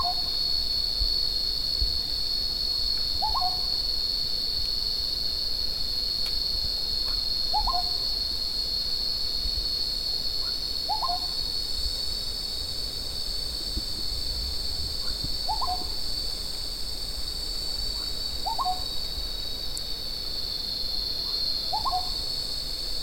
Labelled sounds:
Black-headed Oriole (Oriolus larvatus)
- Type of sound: song